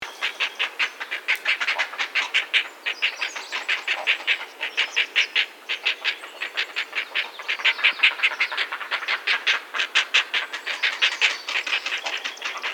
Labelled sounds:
Great Blue Heron (Ardea herodias)
- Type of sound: call
- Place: Lily Pond, Goshen, Hampshire Co., Massachusetts, United States
- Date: 2008-06-20 09:30
- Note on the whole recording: calls from young birds at a rookery